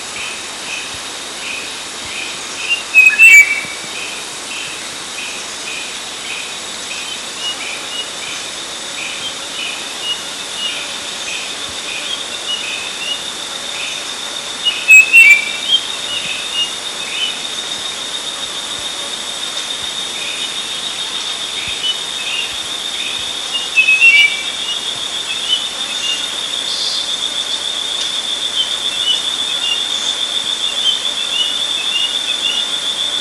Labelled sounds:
White-starred Robin (Pogonocichla stellata)
- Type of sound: song